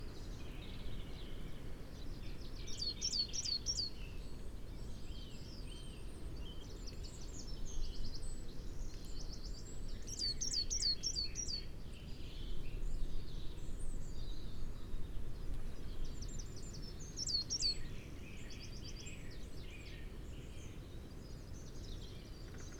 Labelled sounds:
Coal Tit (Periparus ater)
- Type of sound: call
- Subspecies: britannicus
- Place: Ryedale District, (near West Lutton), North Yorkshire, England, United Kingdom
- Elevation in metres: 100
- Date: 2019-03-22 07:09